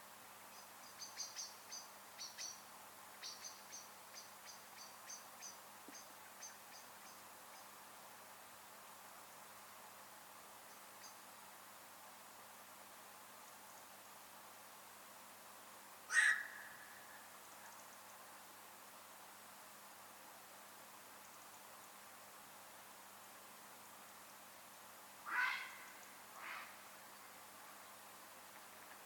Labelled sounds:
Black-crowned Night Heron (Nycticorax nycticorax)
- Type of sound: call